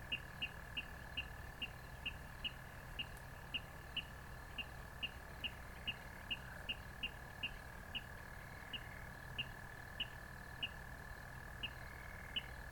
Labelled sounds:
Water Rail (Rallus aquaticus)
- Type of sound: song